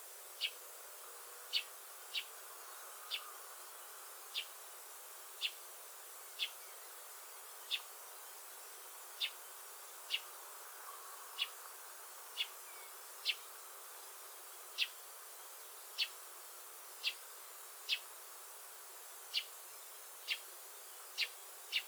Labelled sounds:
Eurasian Tree Sparrow (Passer montanus)